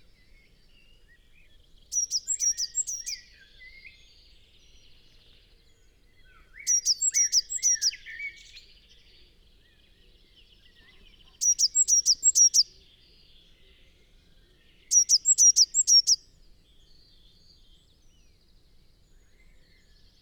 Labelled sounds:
Eurasian Blue Tit (Cyanistes caeruleus)
- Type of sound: song